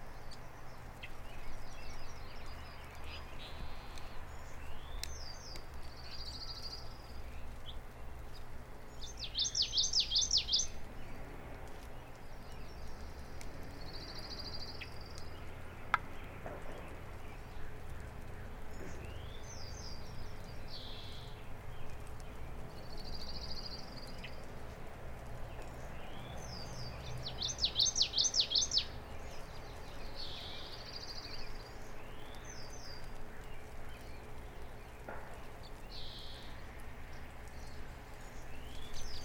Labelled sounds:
Common Yellowthroat (Geothlypis trichas)
- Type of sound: song